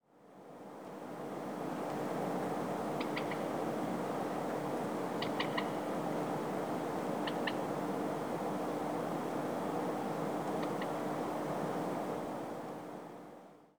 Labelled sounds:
Common Moorhen (Gallinula chloropus)
- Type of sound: call, flight call, nocturnal flight call
- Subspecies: chloropus
- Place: Tianlin Community, Shanghai, China
- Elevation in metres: 10
- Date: 2023-06-27 00:56